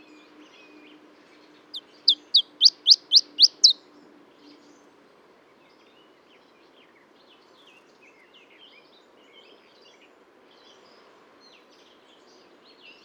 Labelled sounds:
Iberian Chiffchaff (Phylloscopus ibericus)
- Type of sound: song